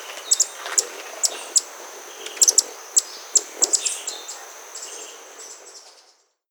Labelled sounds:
Andean Emerald (Uranomitra franciae)
- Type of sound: flight call
- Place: Septimo Paraiso, Mindo, Pichincha, Ecuador
- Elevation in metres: 1400
- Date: 2017-09-22 14:00